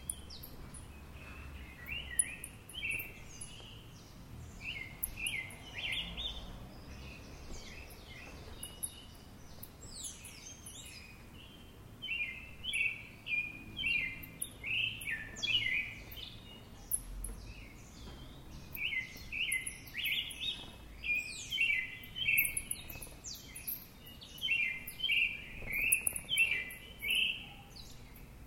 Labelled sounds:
Black-billed Thrush (Turdus ignobilis)
- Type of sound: dawn song